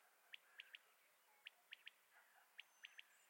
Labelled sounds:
Common Quail (Coturnix coturnix)
- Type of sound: song
- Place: Gütersloh, Detmold, Nordrhein-Westfalen, Germany
- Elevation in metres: 90
- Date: 2016-06-03 22:00